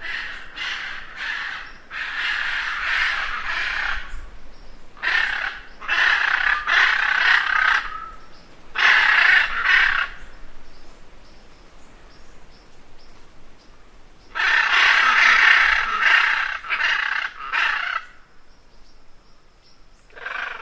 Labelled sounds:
Hyacinth Macaw (Anodorhynchus hyacinthinus)
- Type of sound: call